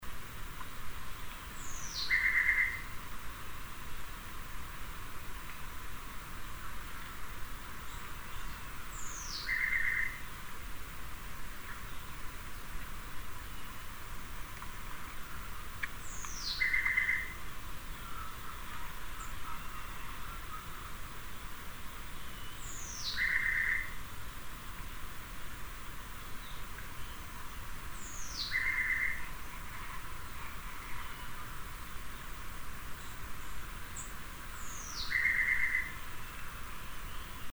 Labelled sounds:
White-breasted Wood Wren (Henicorhina leucosticta)
- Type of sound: song
- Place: Estacion La Pradera (parte alta), Municipio Don Matias, Antioquia, Colombia
- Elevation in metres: 1550
- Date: 2000-06-19 10:41